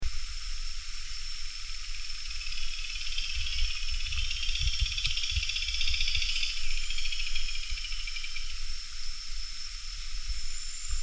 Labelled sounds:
Squirrel Cuckoo (Piaya cayana)
- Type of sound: bill snapping
- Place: Monte Alegre, Telêmaco Borba, Paraná, Brazil
- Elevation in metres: 850
- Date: 2012-03-24 08:00
- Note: FNJV 29461 - Casa da Floresta